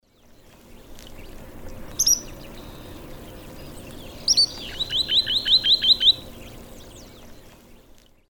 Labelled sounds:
Spotted Sandpiper (Actitis macularius)
- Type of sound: flight call
- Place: Guayas: "Ecuasal", near Salinas, Santa Elena Peninsula, Ecuador
- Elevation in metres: 10